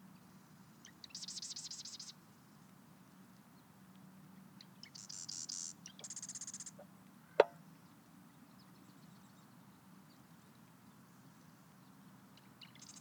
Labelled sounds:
Marsh Wren (Cistothorus palustris)
- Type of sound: song